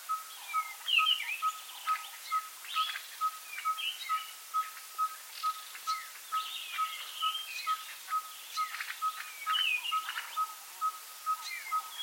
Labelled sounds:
Red-fronted Tinkerbird (Pogoniulus pusillus)
- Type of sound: call
- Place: Grahamstown, Western District, Eastern Cape, South Africa
- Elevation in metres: 500
- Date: 2016-03-25 09:00
- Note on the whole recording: Bird heard calling in thick bush beside a stream in summer